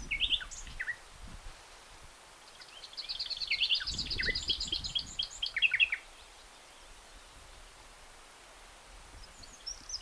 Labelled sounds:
Common Nightingale (Luscinia megarhynchos)
- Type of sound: song